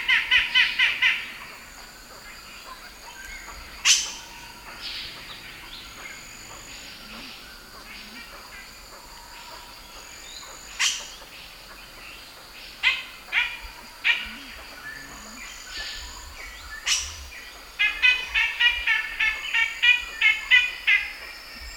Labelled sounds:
White-throated Bulbul (Alophoixus flaveolus)